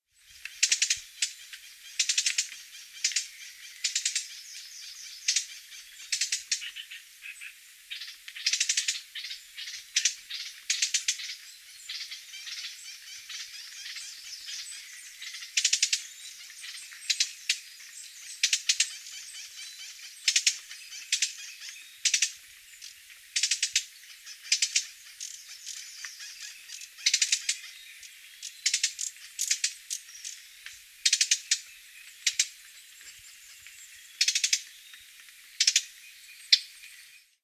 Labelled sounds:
Grey-breasted Wood Wren (Henicorhina leucophrys)